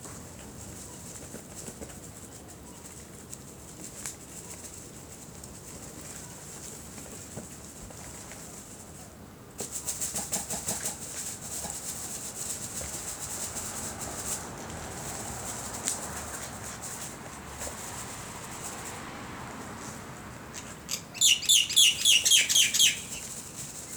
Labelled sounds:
Common Myna (Acridotheres tristis)
- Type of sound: song